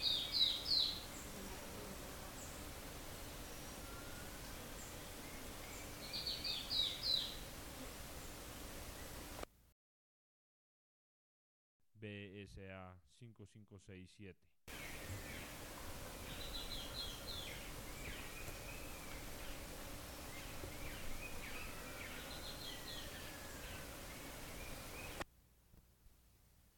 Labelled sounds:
Black-throated Antbird (Myrmophylax atrothorax)